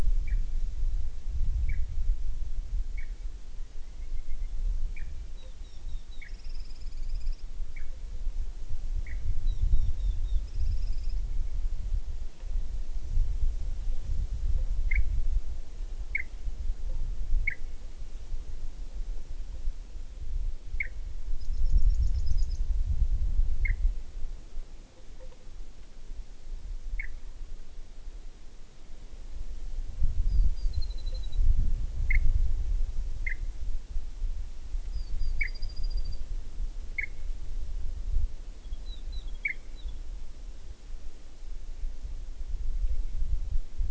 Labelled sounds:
Crimson Chat (Epthianura tricolor)
- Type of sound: call
- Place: Thomson's Creek site, Sturt National Park (near Tibooburra), New South Wales, Australia
- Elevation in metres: 130
- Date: 2012-06-29 09:30
- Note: This sounds a bit like a Rufous Songlark but there are no other of their characteristic calls present, I wondered whether it might have been a whiteface (Aphelocephala sp) or a Redthroat (Pyrrholaemus brunneus)? Recording taken from a static-sensor, identified from 'tagging' analysis only